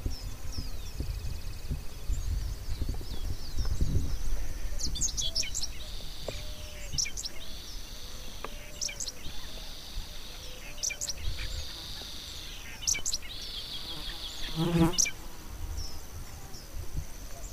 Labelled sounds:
Correndera Pipit (Anthus correndera)